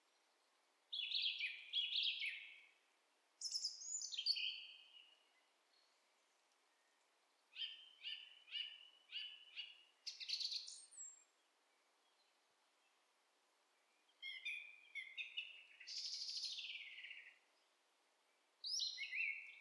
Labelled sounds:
Song Thrush (Turdus philomelos)
- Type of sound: song